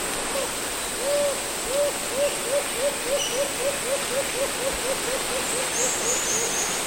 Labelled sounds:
Wallace's Fruit Dove (Ptilinopus wallacii)
- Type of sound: song
- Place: Yamdena, West Maluku Tenggara, Maluku, Indonesia
- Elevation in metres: 90
- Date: 2014-10-21 16:30